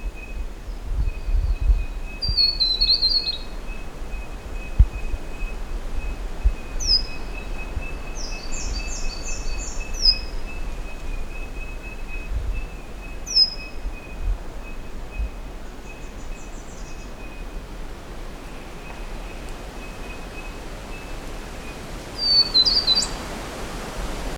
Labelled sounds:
Scarlet Myzomela (Myzomela sanguinolenta)